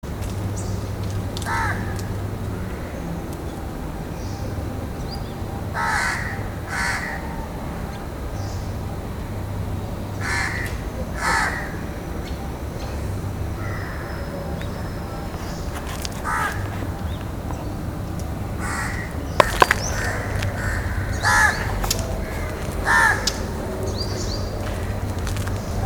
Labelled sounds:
House Crow (Corvus splendens)
- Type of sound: call
- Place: Bardez (near Calangute), North Goa, Goa, India
- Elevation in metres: 10
- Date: 2013-12-09 05:30